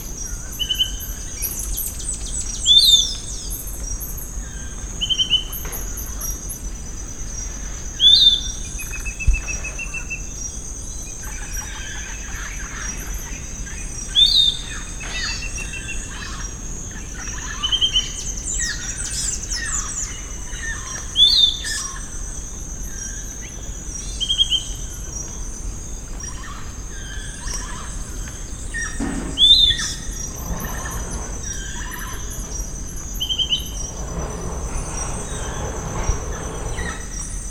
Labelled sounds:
Piratic Flycatcher (Legatus leucophaius)
- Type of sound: call